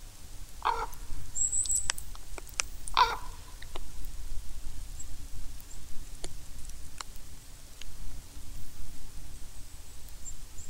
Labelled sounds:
Northern Raven (Corvus corax)
- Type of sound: call